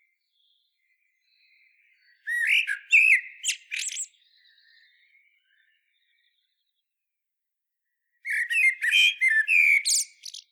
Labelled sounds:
Common Blackbird (Turdus merula)
- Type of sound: song